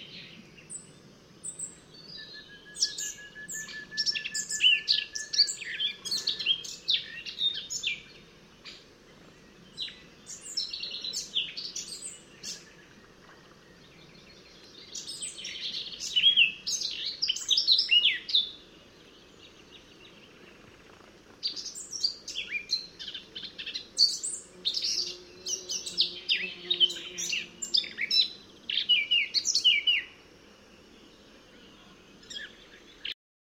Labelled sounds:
Eurasian Blackcap (Sylvia atricapilla)
- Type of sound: song